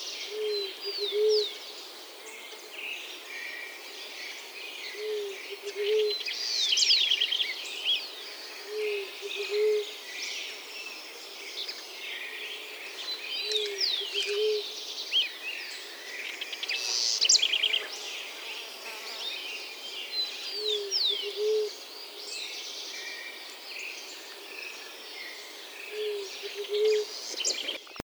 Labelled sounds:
Yungas Dove (Leptotila megalura)
- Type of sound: song